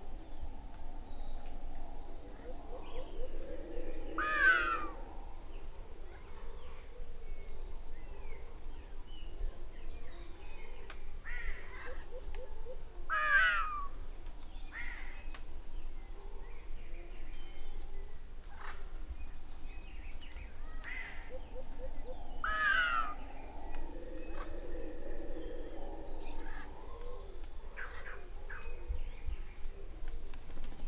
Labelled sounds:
Solitary Cacique (Cacicus solitarius)